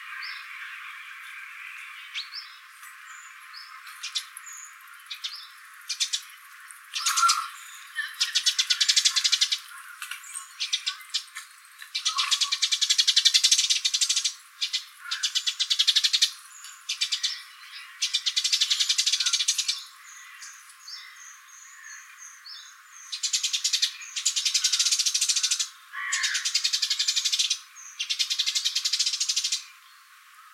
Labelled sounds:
Eurasian Tree Sparrow (Passer montanus)
- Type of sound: call
- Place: Bobingen / Schwettinger -in Bayern, Germany
- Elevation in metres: 516
- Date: 2018-09-30